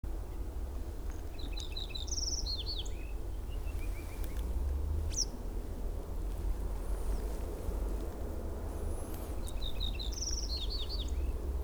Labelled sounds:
Little Bunting (Emberiza pusilla)
- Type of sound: song
- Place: Surgutsky District, Khanty-Mansiyskiy avtonomnyy okrug, Russian Federation
- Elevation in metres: 60
- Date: 2018-05-29 05:00